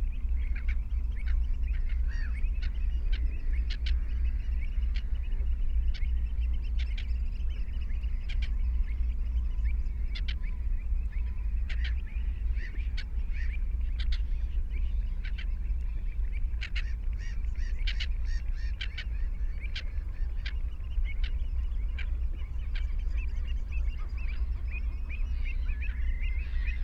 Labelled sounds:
Black-headed Gull (Chroicocephalus ridibundus)